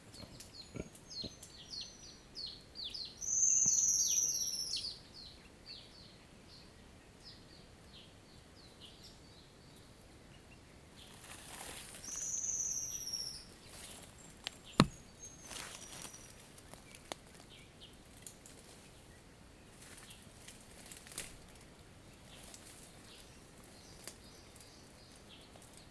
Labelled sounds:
Melanesian Thicketbird (Cincloramphus whitneyi)
- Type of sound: song